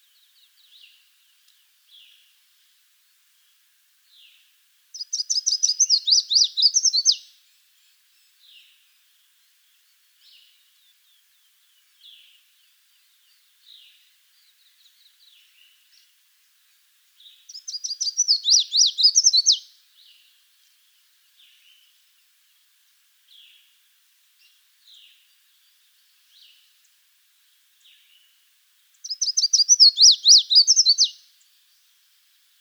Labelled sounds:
Red-faced Warbler (Cardellina rubrifrons)
- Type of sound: song